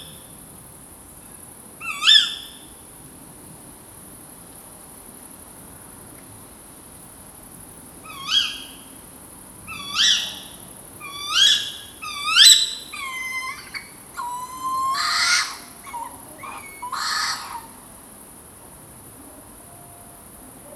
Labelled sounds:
Tawny Owl (Strix aluco)
- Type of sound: call